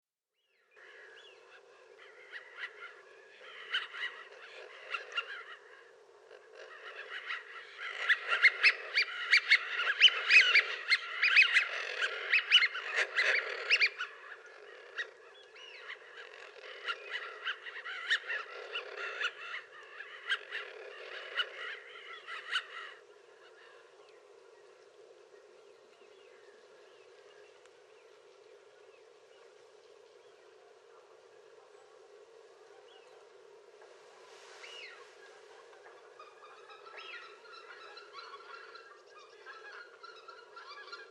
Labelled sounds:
Eurasian Wigeon (Mareca penelope)